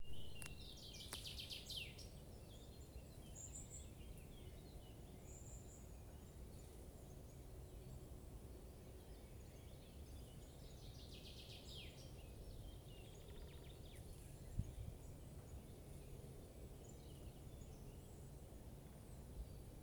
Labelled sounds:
Common Chaffinch (Fringilla coelebs)
- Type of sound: song
- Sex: male
- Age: adult
- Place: Pisa (near Cascine Vecchie), Provincia di Pisa, Toscana, Italy
- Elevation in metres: 0
- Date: 2021-03-06 08:30